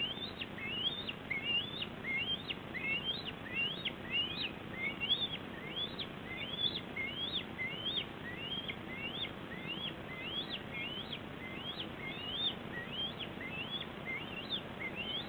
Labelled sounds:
Crested Honey Buzzard (Pernis ptilorhynchus)
- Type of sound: begging call